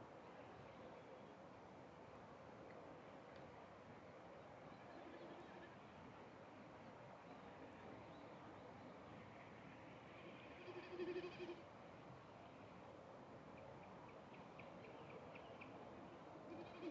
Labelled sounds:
Common Snipe (Gallinago gallinago)
- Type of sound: Flight courtship